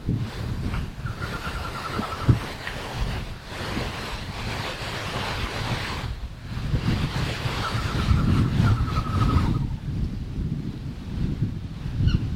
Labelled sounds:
White-tailed Trogon (Trogon chionurus)
- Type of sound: call
- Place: Pipeline Road, Panama
- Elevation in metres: 70
- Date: 2015-03-28 12:30